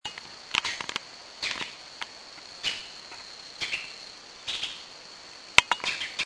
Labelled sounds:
Yellow-streaked Greenbul (Phyllastrephus flavostriatus)
- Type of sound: call
- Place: Uwinka, Nyungwe, Rwanda
- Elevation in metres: 2340
- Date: 2009-12-20 16:00
- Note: Pair responding to playback of their call